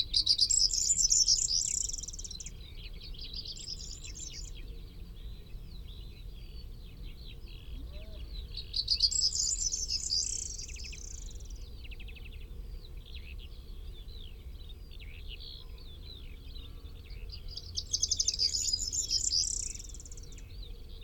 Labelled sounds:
Corn Bunting (Emberiza calandra)
- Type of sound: song